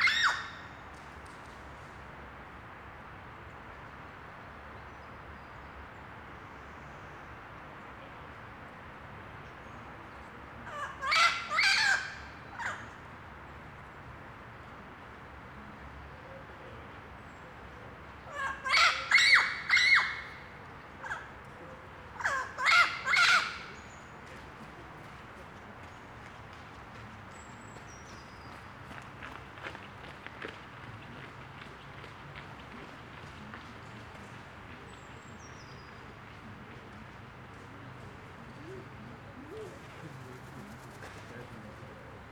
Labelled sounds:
Yellow-headed Amazon (Amazona oratrix)
- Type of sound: call